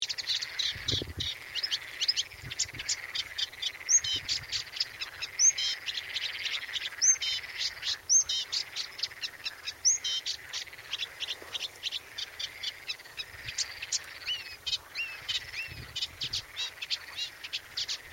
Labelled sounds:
Eurasian Reed Warbler (Acrocephalus scirpaceus)
- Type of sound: song
- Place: La Teste-de-Buch, Gironde, Aquitaine, France
- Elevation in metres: 0
- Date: 2013-04-15 16:00